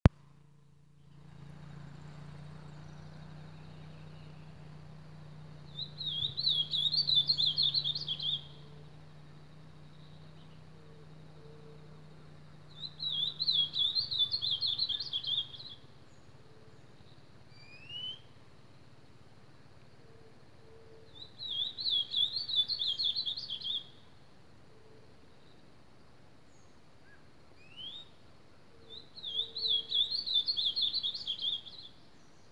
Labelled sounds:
Ultramarine Grosbeak (Cyanoloxia brissonii)
- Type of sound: song
- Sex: male
- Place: Tacuaruzú, Misiónes, Argentina
- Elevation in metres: 170
- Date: 2016-10-01 09:00
- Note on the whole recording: Individuo macho, adulto, registrado en un sector de vegetación tipo capuera, en el límite con un mogote de monte